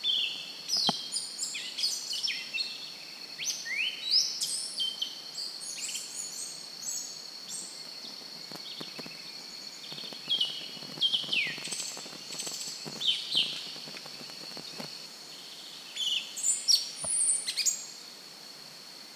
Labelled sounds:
Yellow-legged Thrush (Turdus flavipes)
- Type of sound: song